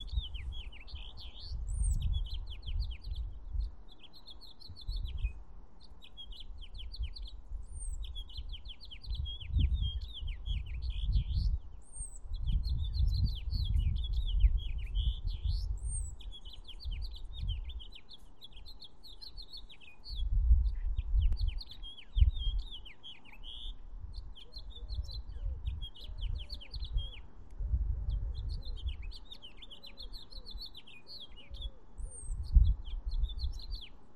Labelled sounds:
House Finch (Haemorhous mexicanus)
- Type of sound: song
- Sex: male
- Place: Lyons, Boulder County, Colorado, United States
- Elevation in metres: 1700
- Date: 2016-04-03 7:40
- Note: This male House Finch was singing from the top of a Blue Spruce tree while other females were sitting just below him